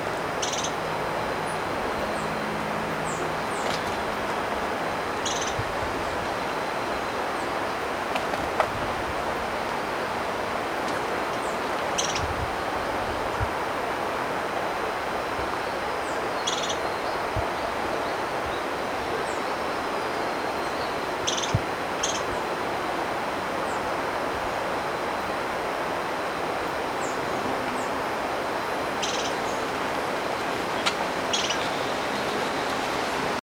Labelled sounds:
Mottle-cheeked Tyrannulet (Phylloscartes ventralis)
- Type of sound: call